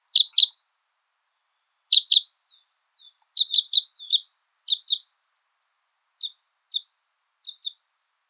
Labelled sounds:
Red Crossbill (Loxia curvirostra)
- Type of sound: flight call
- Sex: male
- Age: adult
- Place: Gmina Łabowa (near Kotów), nowosądecki, Małopolskie, Poland
- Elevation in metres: 800
- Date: 2021-04-02 09:00